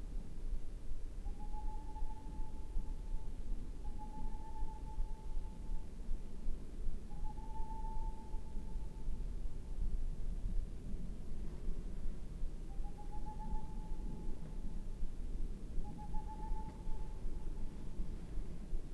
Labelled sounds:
Boreal Owl (Aegolius funereus)
- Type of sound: song